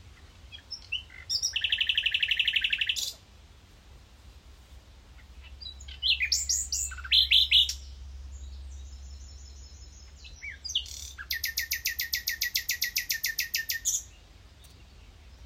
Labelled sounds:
Common Nightingale (Luscinia megarhynchos)
- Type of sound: song